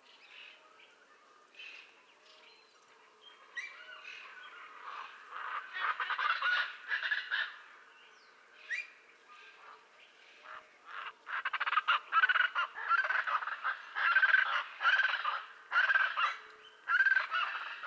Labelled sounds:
Rufous-bellied Chachalaca (Ortalis wagleri)
- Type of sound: song